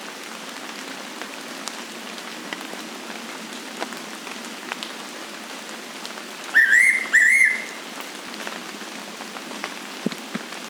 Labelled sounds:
Fairy Pitta (Pitta nympha)
- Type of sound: song